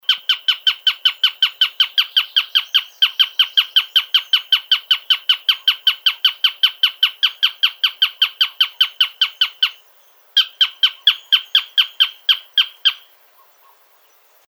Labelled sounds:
Madagascar Flufftail (Sarothrura insularis)
- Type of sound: song
- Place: Anjozorobe, Mananara Lodge, Madagascar
- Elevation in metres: 1300
- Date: 2012-11-16
- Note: started recording during call, did not get the start